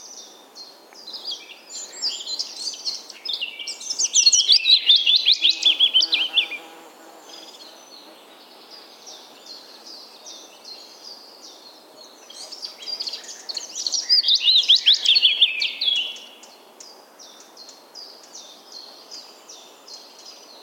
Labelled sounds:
Willow Warbler (Phylloscopus trochilus)
- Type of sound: song